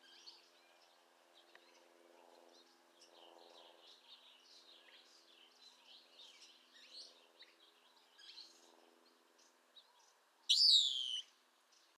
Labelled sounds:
Thick-billed Kingbird (Tyrannus crassirostris)